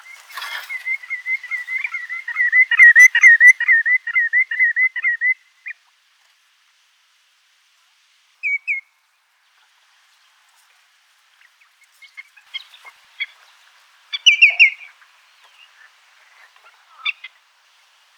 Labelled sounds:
Common Greenshank (Tringa nebularia)
- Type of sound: flight call, song
- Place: Grosseto, Provincia di Grosseto, Toscana, Italy
- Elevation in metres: 0
- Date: 2014-04-04 17:30